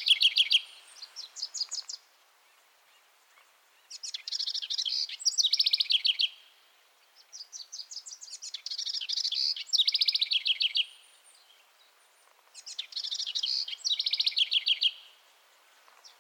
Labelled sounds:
House Wren (Troglodytes aedon)
- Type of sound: song